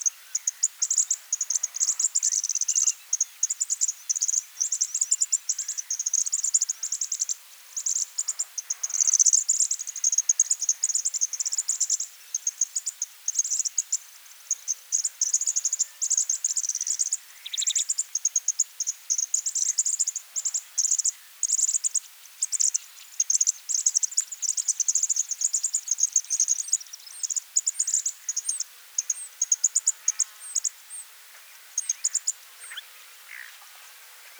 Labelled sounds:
Slender-billed Thornbill (Acanthiza iredalei)
- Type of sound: song